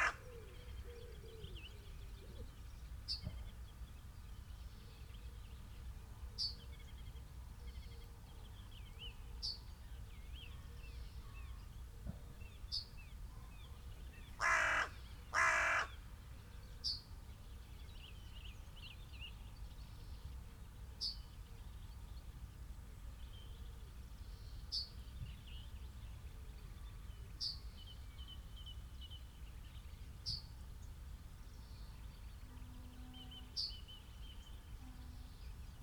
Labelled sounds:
Carrion Crow (Corvus corone)